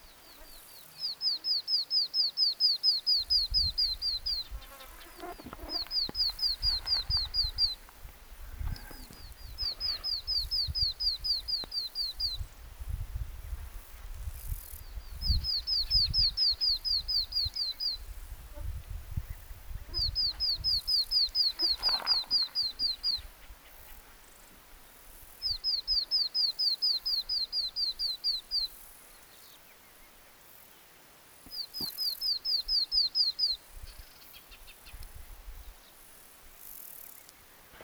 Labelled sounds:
Rufous-eared Warbler (Malcorus pectoralis)
- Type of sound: call